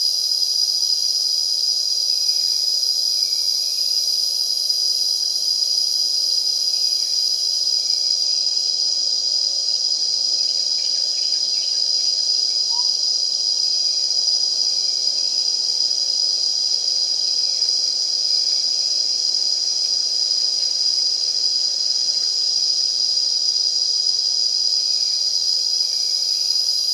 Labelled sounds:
Black-fronted Bushshrike (Chlorophoneus nigrifrons)
- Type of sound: call